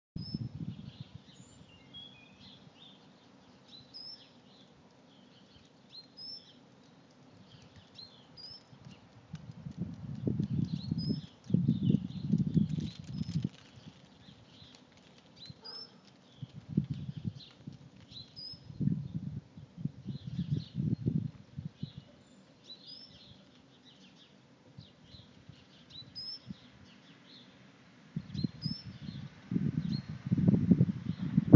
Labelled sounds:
Coal Tit (Periparus ater)
- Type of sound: call
- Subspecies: britannicus
- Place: Brooke, Rutland, England, United Kingdom
- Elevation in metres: 110
- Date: 2019-02-03 10:45